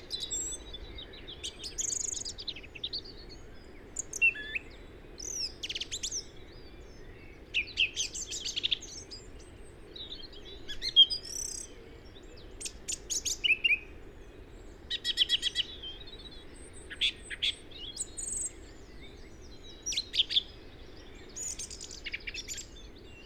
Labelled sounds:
Song Thrush (Turdus philomelos)
- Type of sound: song